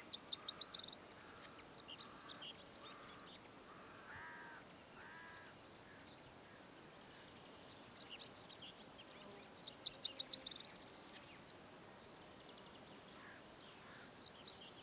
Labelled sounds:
Corn Bunting (Emberiza calandra)
- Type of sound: song